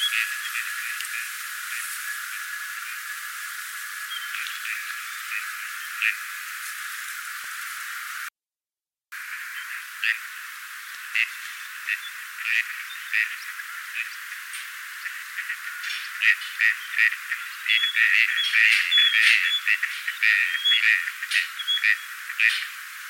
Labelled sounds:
Gadwall (Mareca strepera)